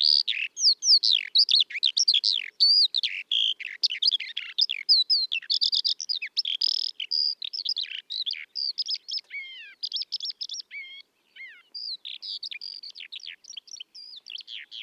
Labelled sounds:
Eurasian Skylark (Alauda arvensis)
- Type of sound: song